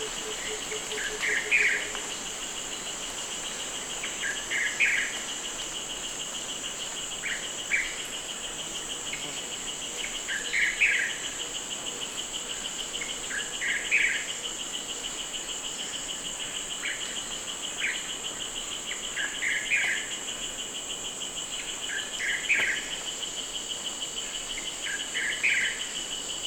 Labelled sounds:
Yellow-bearded Greenbul (Criniger olivaceus)
- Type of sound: song
- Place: Ankasa NP Ghana, Ghana
- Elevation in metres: 40
- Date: 2018-02-07 09:00